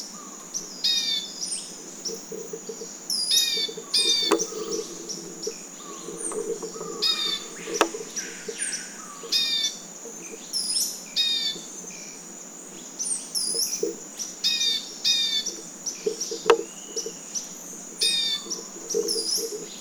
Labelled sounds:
Orange-bellied Euphonia (Euphonia xanthogaster)
- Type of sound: call